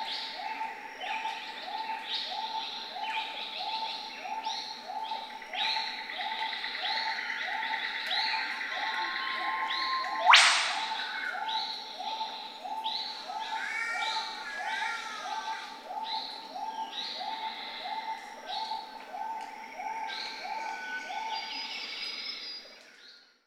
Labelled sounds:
Wonga Pigeon (Leucosarcia melanoleuca)
- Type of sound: song